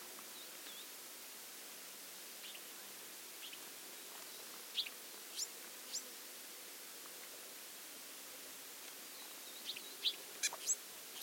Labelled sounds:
Bewick's Wren (Thryomanes bewickii)